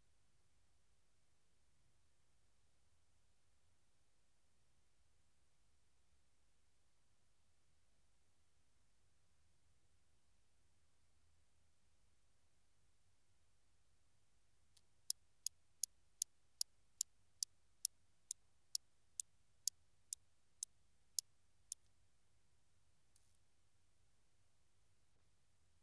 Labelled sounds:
Large Marsh Grasshopper (Stethophyma grossum)